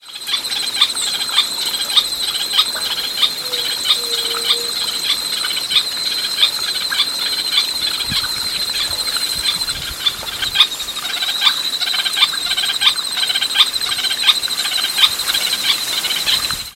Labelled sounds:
Rufous-capped Spinetail (Synallaxis ruficapilla)
- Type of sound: alarm call, call
- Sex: male
- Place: Vale do Quilombo, Gramado, Rio Grande do Sul state, Brazil
- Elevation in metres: 600
- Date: 2013-10-28 17:00
- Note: Male call in the forest edge